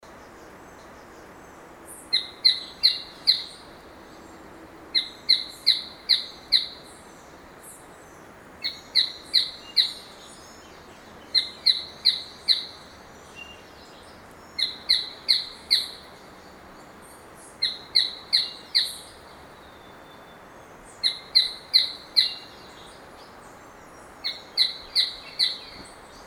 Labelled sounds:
Western Woodhaunter (Automolus virgatus)
- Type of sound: song
- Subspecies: hypophaeus
- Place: Braulio Carrillo NP, Quebrada Gonzalez HQ, Las Palmas trail, Heredia, Costa Rica
- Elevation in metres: 500
- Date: 2015-03-20 14:00